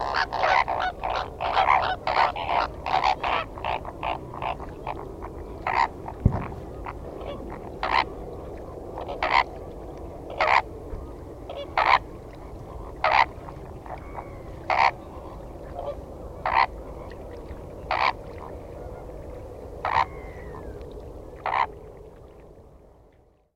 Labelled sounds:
Greater Flamingo (Phoenicopterus roseus)
- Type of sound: call